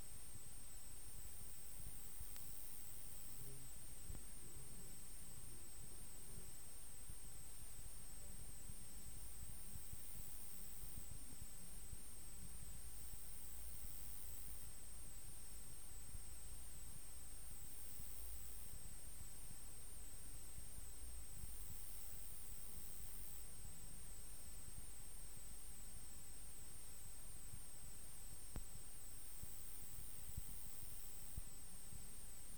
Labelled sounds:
Whitish Meadow Katydid (Conocephalus albescens)
- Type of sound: calling song